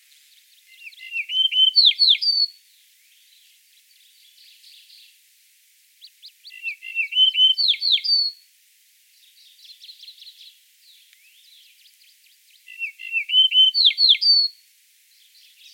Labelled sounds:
Yellow-breasted Bunting (Emberiza aureola)
- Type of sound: song
- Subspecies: aureola
- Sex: male
- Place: Mongolia-, Mongolia
- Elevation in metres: 1200
- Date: 2016-06-11 12:30
- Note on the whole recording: This recording is currently restricted. Explain this. High and low pass filtered